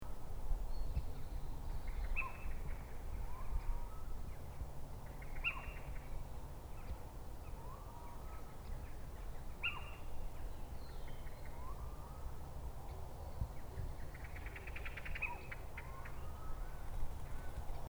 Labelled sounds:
Little Owl (Athene noctua)
- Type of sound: call, duet
- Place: Bungalows (near North Luffenham), Rutland, England, United Kingdom
- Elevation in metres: 90
- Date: 2022-01-24 16:30
- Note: Series of calls, including some duetting, from birds in trees